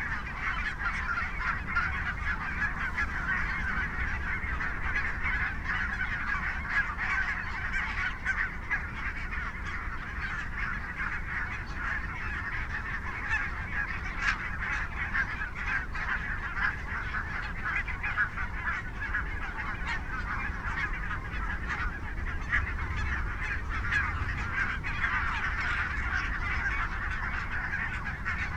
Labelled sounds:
Barnacle Goose (Branta leucopsis)